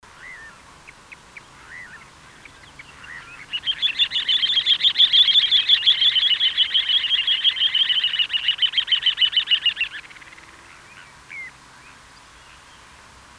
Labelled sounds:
Little Ringed Plover (Charadrius dubius)
- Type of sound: alarm call, call
- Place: Poland Wieliszew (near Janówek Pierwszy), Legionowo County, Masovian Voivodeship, Poland
- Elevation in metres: 70
- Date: 2013-04-19 18:00